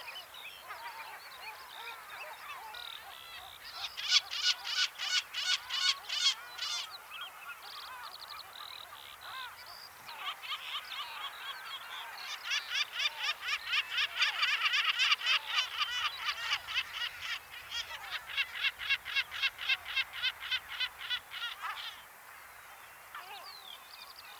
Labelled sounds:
Lesser Black-backed Gull (Larus fuscus)